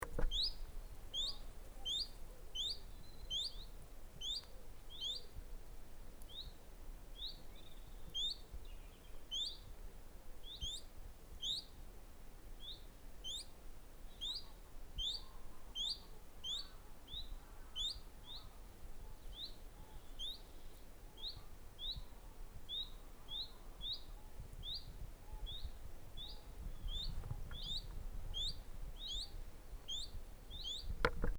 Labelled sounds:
Common Chiffchaff (Phylloscopus collybita)
- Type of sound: call
- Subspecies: collybita
- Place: Woodwalton Fen NNR, Ramsey, Cambridgeshire, England, United Kingdom
- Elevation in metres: 0
- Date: 2019-04-14 10:30
- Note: Calls from two birds in low willows